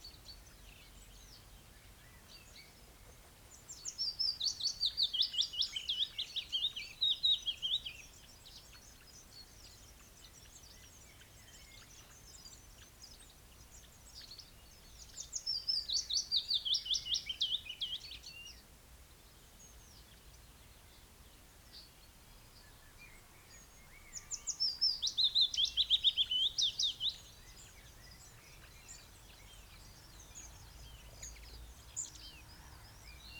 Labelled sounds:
Willow Warbler (Phylloscopus trochilus)
- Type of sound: song
- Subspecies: trochilus
- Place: Ryedale District (near Helperthorpe), North Yorkshire, England, United Kingdom
- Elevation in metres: 80
- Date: 2020-04-25 06:54